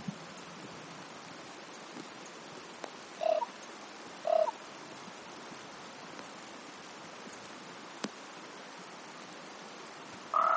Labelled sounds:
Northern Raven (Corvus corax)
- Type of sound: call